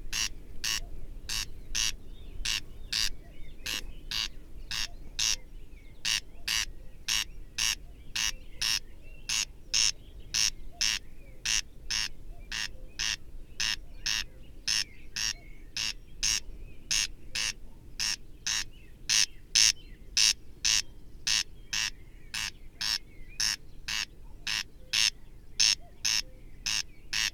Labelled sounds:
Corn Crake (Crex crex)
- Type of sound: song